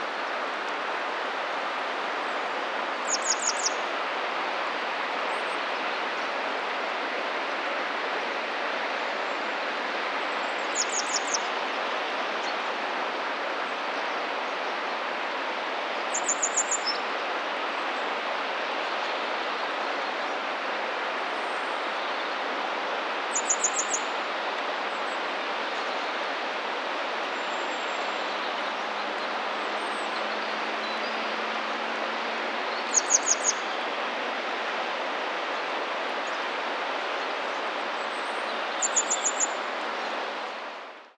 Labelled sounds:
Grey Wagtail (Motacilla cinerea)
- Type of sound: song